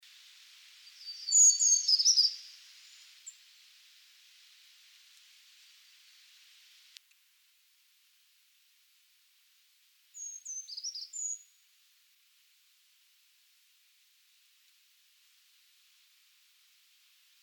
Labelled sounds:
Brown Creeper (Certhia americana)
- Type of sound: call, song
- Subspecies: zelotes
- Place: Bridalveil Creek Campground, Yosemite National Park, California, United States
- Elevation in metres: 2100
- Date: 1995-07-05
- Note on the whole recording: natural song at start, then after 1:00 (interval altered) in response to playback of its own song